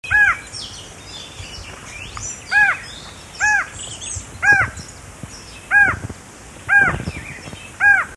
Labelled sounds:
Variable Antshrike (Thamnophilus caerulescens)
- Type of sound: call
- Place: Chuquisaca: 7 km N Sopachuy, Bolivia
- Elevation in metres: 2300
- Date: 1997-10-26 6:45
- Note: After playback. Ref: NK CLXVIIIA 317-319, 323-331